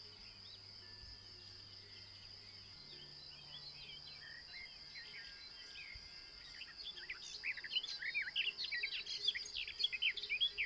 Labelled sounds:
Garden Warbler (Sylvia borin)
- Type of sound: song